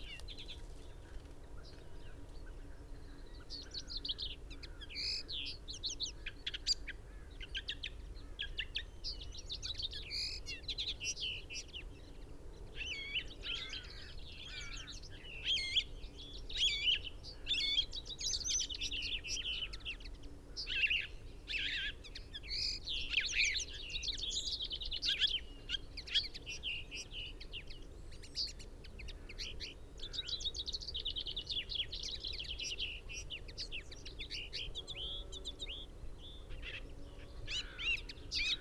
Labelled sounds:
Song Thrush (Turdus philomelos)
- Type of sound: song